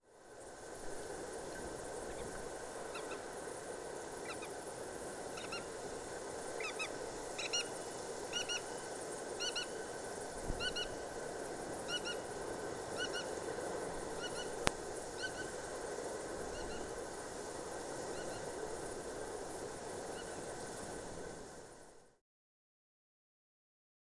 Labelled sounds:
Bar-tailed Godwit (Limosa lapponica)
- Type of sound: nocturnal flight call
- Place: Landsort, Nynäshamn Municipality, Stockholms län, Sweden
- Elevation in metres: 10
- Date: 2021-09-15 00:00